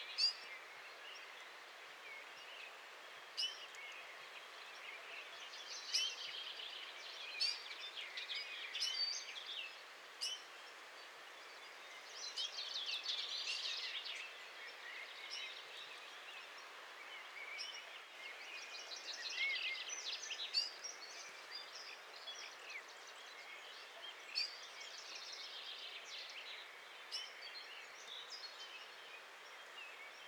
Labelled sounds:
Citril Finch (Carduelis citrinella)